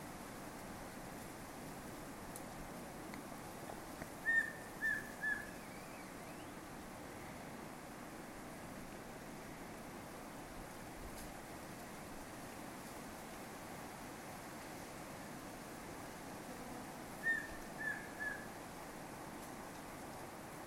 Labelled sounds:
Red-and-white Antpitta (Grallaria erythroleuca)
- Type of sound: song
- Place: Peru KM44, above Pillahuata, Pilcopata Road, dpto. Cusco, Peru
- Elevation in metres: 2750
- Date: 2011-08-12 11:03